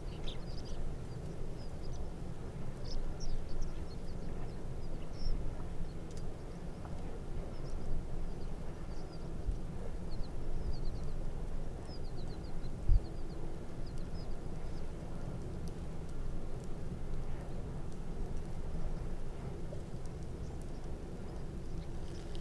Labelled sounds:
Grey-crowned Rosy Finch (Leucosticte tephrocotis)